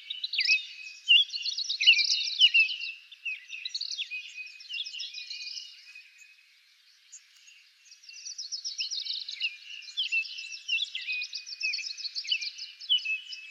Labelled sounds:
Summer Tanager (Piranga rubra)
- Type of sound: dawn song